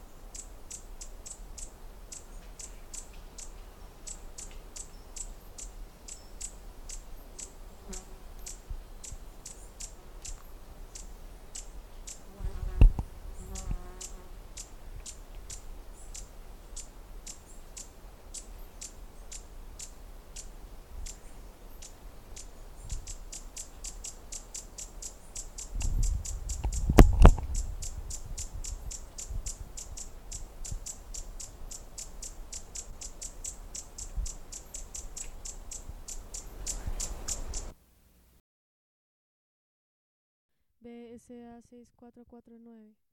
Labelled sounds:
Speckled Hummingbird (Adelomyia melanogenys)
- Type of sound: call